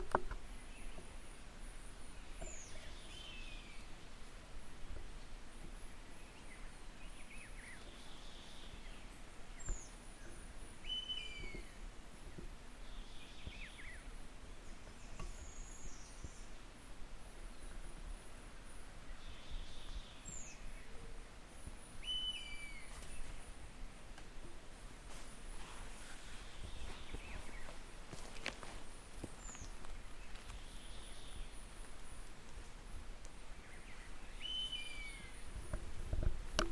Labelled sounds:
Grey-lined Hawk (Buteo nitidus)
- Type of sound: song
- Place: Distracción, La Guajira, Colombia
- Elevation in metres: 500
- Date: 2016-07-02 09:00
- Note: One adult at canopy in dry forest. The individual was perched and did some agressive postures. Recording distance was 15 meters